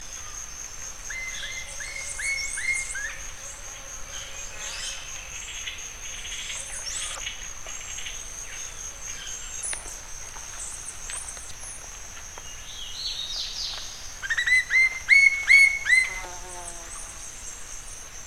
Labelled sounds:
Cream-colored Woodpecker (Celeus flavus)
- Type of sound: song
- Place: Carajás, Salobo area, Pará, Brazil
- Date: 2005-01-12 10:00
- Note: ID certainty 100%. (Archiv. tape 352 side B track 25 seq. A)